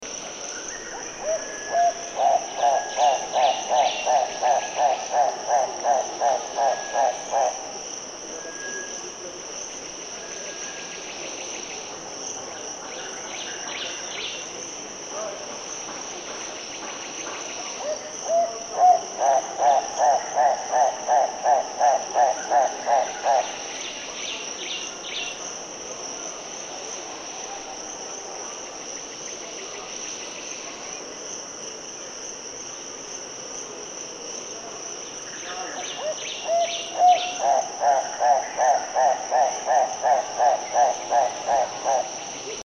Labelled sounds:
Livingstone's Turaco (Tauraco livingstonii)
- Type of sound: song
- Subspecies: livingstonii
- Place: Zomba Plateau, Southern Region, Malawi
- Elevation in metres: 1500
- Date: 2015-12-07 17:25